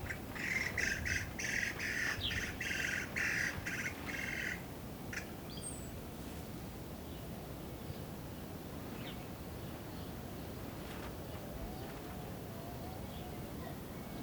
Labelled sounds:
Yellow-headed Blackbird (Xanthocephalus xanthocephalus)
- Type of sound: call
- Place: Cut Bank, Glacier County, Montana, United States
- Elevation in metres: 1100
- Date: 2016-06-07 19:39